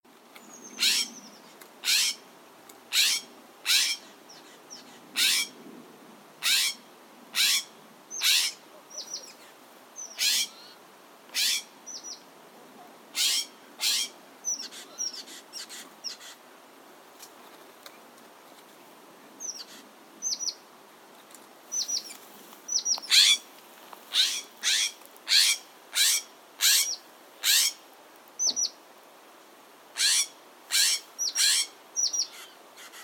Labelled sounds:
California Scrub Jay (Aphelocoma californica)
- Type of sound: call
- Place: Cache Creek County Park, Yolo County, California, United States
- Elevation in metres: 180
- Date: 2020-11-11 12:30